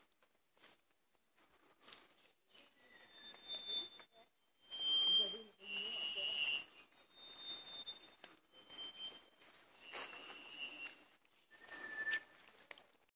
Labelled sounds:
Rufous-throated Solitaire (Myadestes genibarbis)
- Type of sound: song